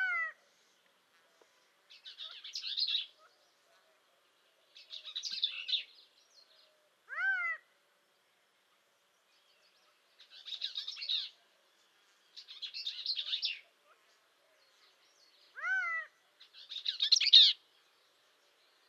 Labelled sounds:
Bell's Vireo (Vireo bellii)
- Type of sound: song